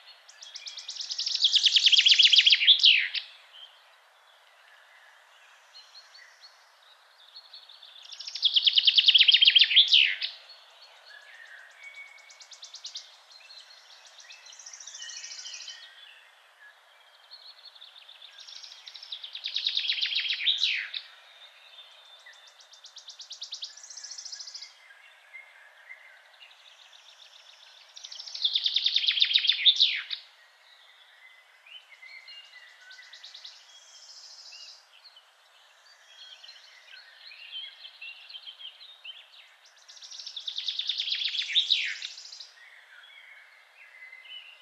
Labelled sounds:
Common Chaffinch (Fringilla coelebs)
- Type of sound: song